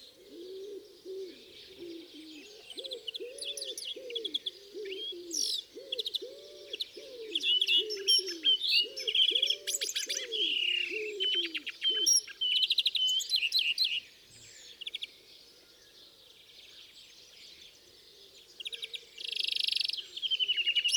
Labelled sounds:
European Greenfinch (Chloris chloris)